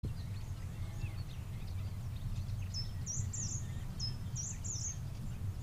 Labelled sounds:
Short-toed Treecreeper (Certhia brachydactyla)
- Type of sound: call
- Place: lora del río, sevilla, andalucía, Spain
- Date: 2014-03-15